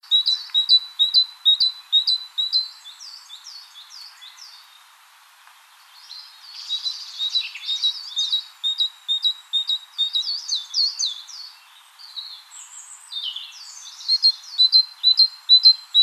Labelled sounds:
Coal Tit (Periparus ater)
- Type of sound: song
- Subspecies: sardus
- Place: Cuglieri, Provincia di Oristano, Sardegna, Italy
- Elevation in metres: 750
- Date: 2017-05-15 14:30